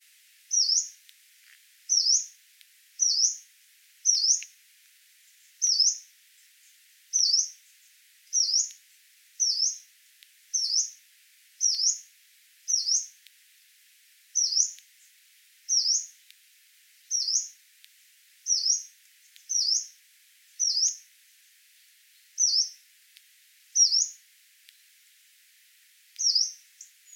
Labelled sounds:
Yellow-browed Warbler (Phylloscopus inornatus)
- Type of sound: call
- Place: Nieuwe Kooi, Vlieland, Netherlands
- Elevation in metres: 10
- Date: 2016-10-23 14:00